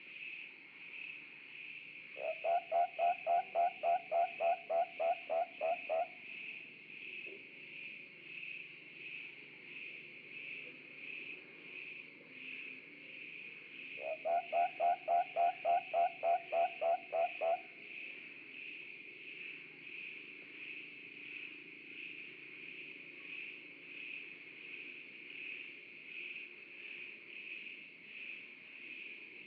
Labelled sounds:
Alor Boobook (Ninox plesseni)
- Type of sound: song
- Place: Alor Selatan, Kabupaten Alor, Nusa Tenggara Timur, Indonesia
- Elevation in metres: 1100
- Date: 2017-06-18 08:00